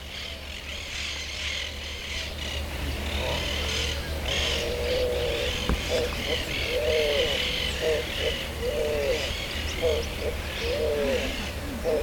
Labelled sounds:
Spot-winged Pigeon (Patagioenas maculosa)
- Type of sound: call, song
- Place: Zavalla, Santa Fe, Argentina
- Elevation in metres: 60
- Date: 2021-08-01 17:30